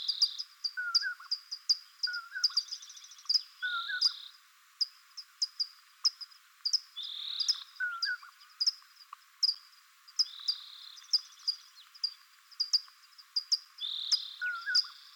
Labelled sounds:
California Towhee (Melozone crissalis)
- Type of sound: call